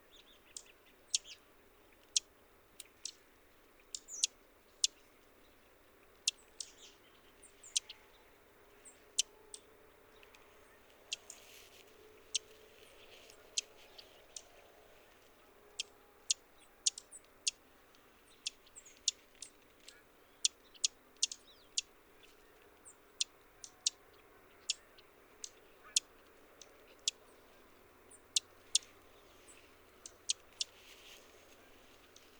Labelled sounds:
LeConte's Sparrow (Ammospiza leconteii)